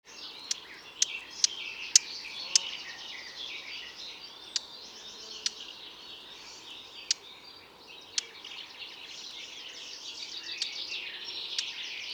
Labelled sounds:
Lesser Whitethroat (Curruca curruca)
- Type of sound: call
- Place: Ottenby, Öland, Sweden
- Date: 2011-05-21 07:38